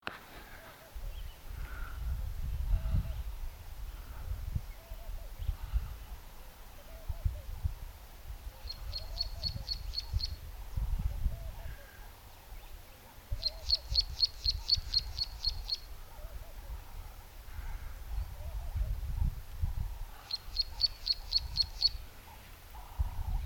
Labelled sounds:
Black-chested Prinia (Prinia flavicans)
- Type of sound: call
- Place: Jakkalsfontein, Soutpan, Free State, South Africa
- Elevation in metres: 1300
- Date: 2018-05-30 11:00